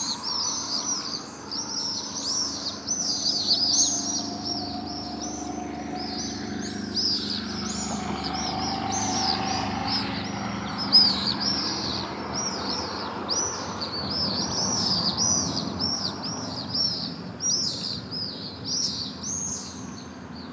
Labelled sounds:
Pallid Swift (Apus pallidus)
- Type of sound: flight call